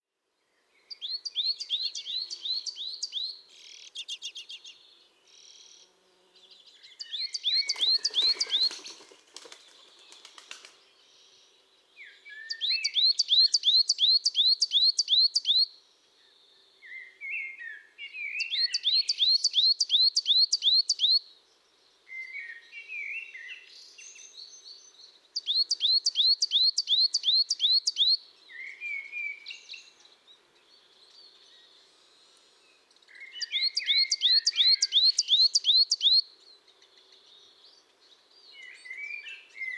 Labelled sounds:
Coal Tit (Periparus ater)
- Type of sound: call, song
- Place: Holm, Sømna, Nordland, Norway
- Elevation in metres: 20
- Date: 2021-06-05 20:40